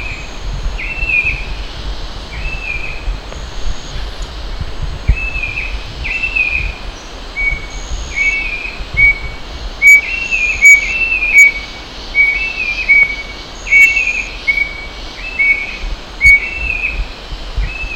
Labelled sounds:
Stripe-breasted Wren (Cantorchilus thoracicus)
- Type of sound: song